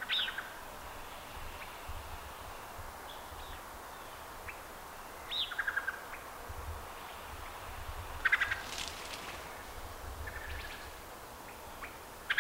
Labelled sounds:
Wood Thrush (Hylocichla mustelina)
- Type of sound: call